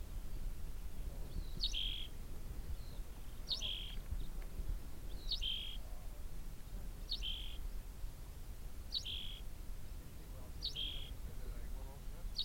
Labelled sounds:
Tawny Pipit (Anthus campestris)
- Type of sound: song
- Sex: male
- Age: adult
- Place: Lagunas de Sástago - Bujaraloz (near Sástago), Zaragoza, Aragón, Spain
- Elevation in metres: 320
- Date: 2021-05-21 13:00
- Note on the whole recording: Song recorded at the edge of a salt endorheic lagoon and a Suaeda brevifolia steppe